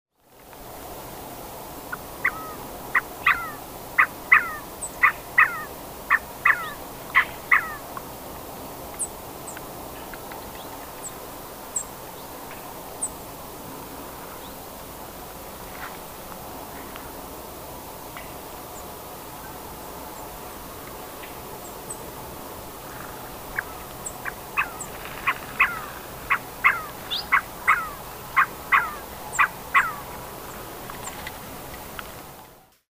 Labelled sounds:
Scaled Quail (Callipepla squamata)
- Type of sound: song
- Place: Dell City and surrounding agriculture area, Hudspeth County, Texas, United States
- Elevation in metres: 1100
- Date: 2017-12-22 08:57